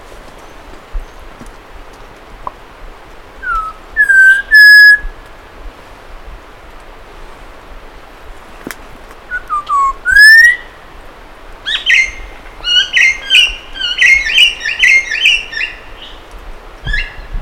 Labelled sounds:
Greater Ground Robin (Amalocichla sclateriana)
- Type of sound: song